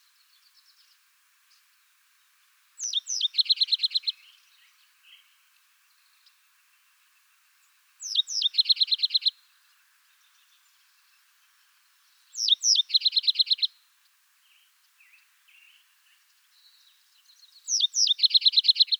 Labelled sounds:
Yellow-eyed Junco (Junco phaeonotus)
- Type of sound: song